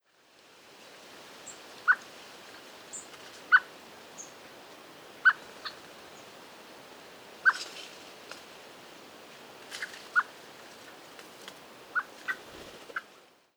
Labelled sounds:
Common Blackbird (Turdus merula)
- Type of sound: alarm call, call, kuk
- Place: Vaibla Linnujaam (near Vaibla), Viljandi Parish, Viljandi maakond, Estonia
- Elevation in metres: 40
- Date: 2021-10-03 06:30